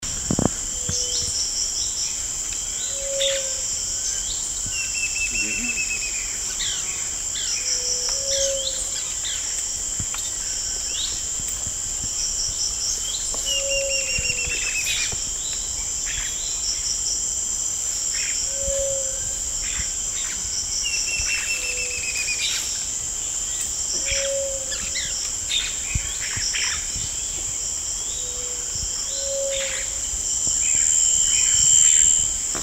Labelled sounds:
Duida Woodcreeper (Lepidocolaptes duidae)
- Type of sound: song
- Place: San Lorenzo, Loreto, Peru
- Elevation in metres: 160
- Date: 2013-06-11 08:00